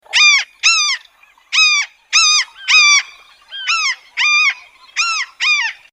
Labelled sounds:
Large-billed Tern (Phaetusa simplex)
- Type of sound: call
- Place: Hato El Cedral, Los Llanos, Venezuela
- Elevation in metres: 90
- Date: 2009-02-12